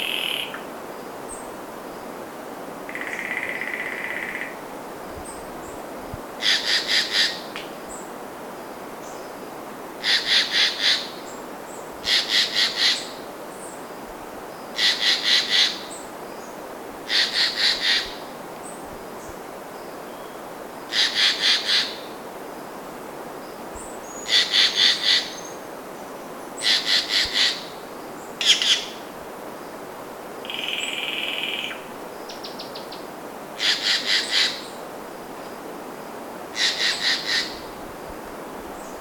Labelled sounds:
Inca Jay (Cyanocorax yncas)
- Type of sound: call